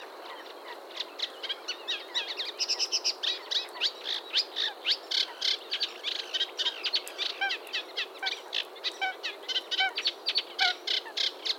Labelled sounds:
Eurasian Reed Warbler (Acrocephalus scirpaceus)
- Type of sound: song
- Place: Chablais de Cudrefin, VD, Switzerland
- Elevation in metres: 420
- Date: 2018-04-25 07:30